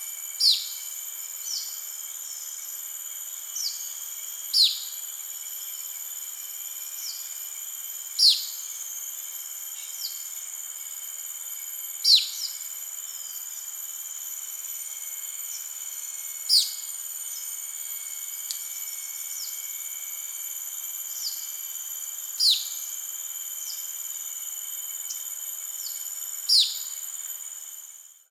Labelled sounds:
Lesser Green Leafbird (Chloropsis cyanopogon)
- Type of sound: call